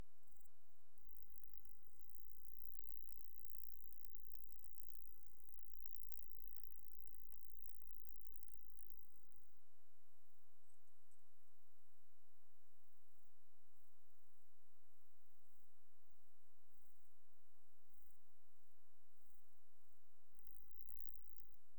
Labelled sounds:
Wing-buzzing Grasshopper (Stenobothrus rubicundulus)
- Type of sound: calling song
- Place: (Vlorë), Maja Quorres, Albania
- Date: 2023-07-28 13:13